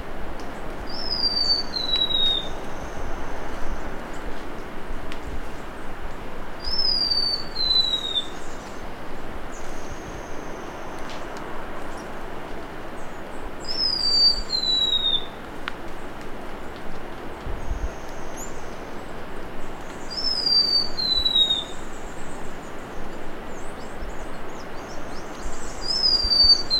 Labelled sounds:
Buff-breasted Mountain Tanager (Dubusia taeniata)
- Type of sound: song